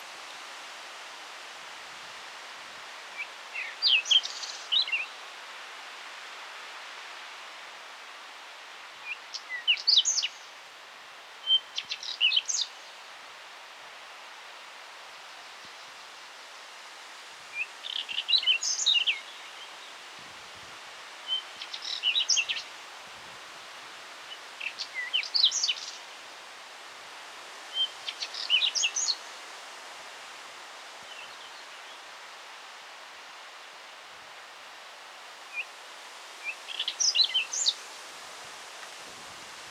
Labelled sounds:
Whinchat (Saxicola rubetra)
- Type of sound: song
- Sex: male
- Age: adult
- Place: Dry grassland NW of Stolpe, Germany
- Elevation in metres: 40
- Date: 2023-05-26 09:03